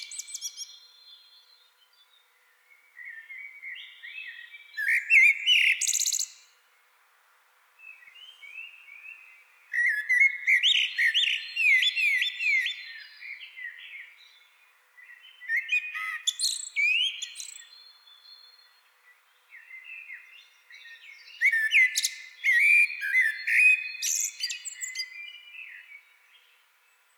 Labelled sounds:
Common Blackbird (Turdus merula)
- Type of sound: song